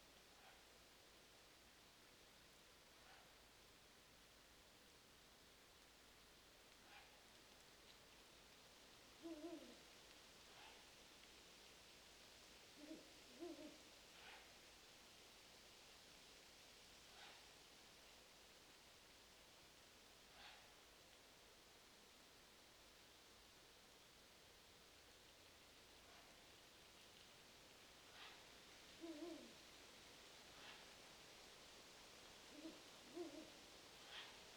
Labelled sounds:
Ural Owl (Strix uralensis)